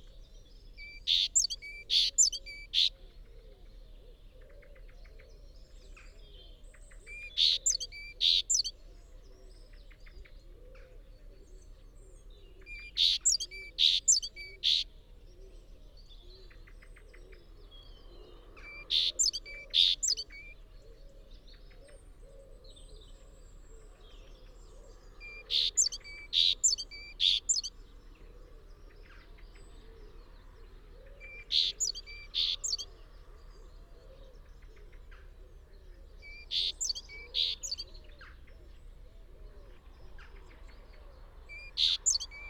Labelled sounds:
Great Tit (Parus major)
- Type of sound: call